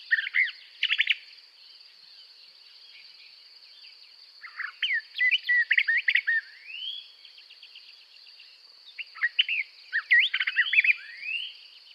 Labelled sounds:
Curve-billed Thrasher (Toxostoma curvirostre)
- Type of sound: song